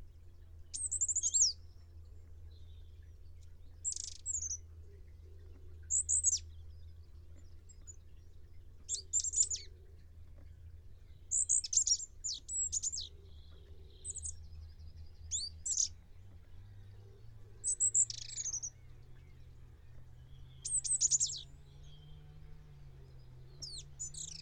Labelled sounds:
Goldcrest (Regulus regulus)